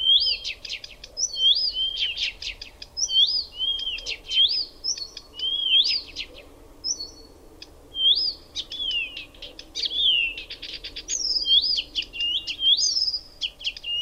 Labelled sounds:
Blyth's Reed Warbler (Acrocephalus dumetorum)